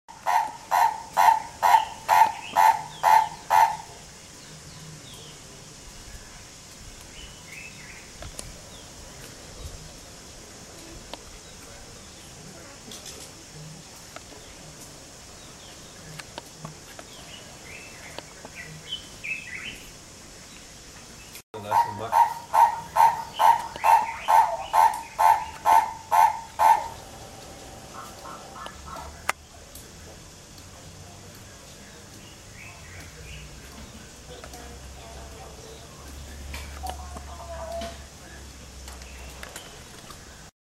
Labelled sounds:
Purple-crested Turaco (Gallirex porphyreolophus)
- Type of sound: call
- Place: Mtubatuba (near St Lucia), North Uthungulu, KwaZulu-Natal, South Africa
- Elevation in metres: 20
- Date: 2014-11-21 15:30
- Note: This is an unedited recording and represents a typical call of the Purple Crested Turaco